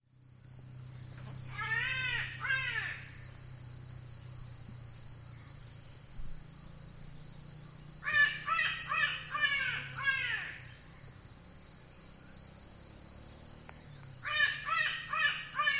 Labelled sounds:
Flores Crow (Corvus florensis)
- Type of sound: call
- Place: south of Kisol seminary, Indonesia
- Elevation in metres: 220
- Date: 2017-07-16 07:00